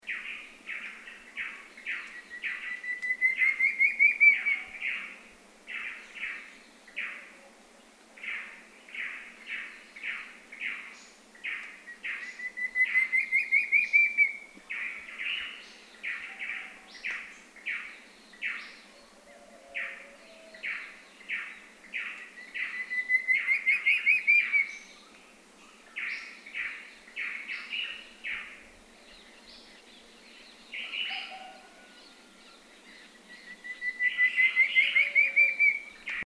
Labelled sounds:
Speckle-breasted Antpitta (Cryptopezus nattereri)
- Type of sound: song
- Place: Fazenda Maravilha, São Paulo-SP, Brazil
- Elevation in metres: 800
- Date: 2021-05-05 08:00